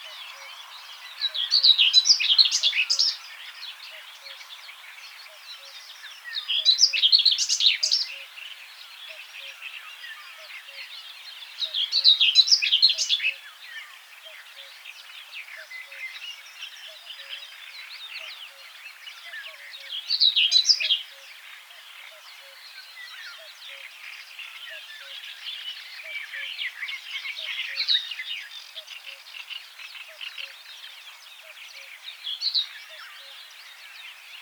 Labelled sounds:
Common Whitethroat (Curruca communis)
- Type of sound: song